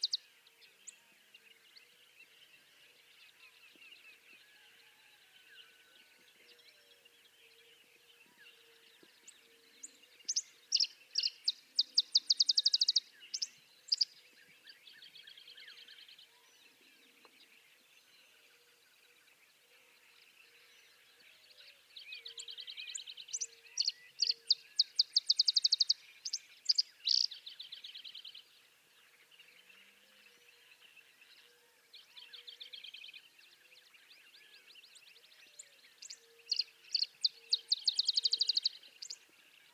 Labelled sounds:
Botteri's Sparrow (Peucaea botterii)
- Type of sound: dawn song